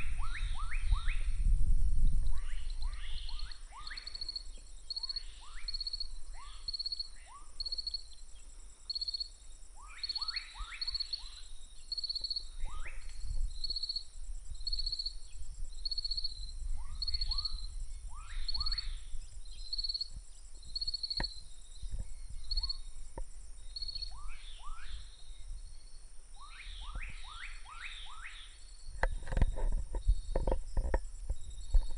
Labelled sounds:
Black-capped Donacobius (Donacobius atricapilla)
- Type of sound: duet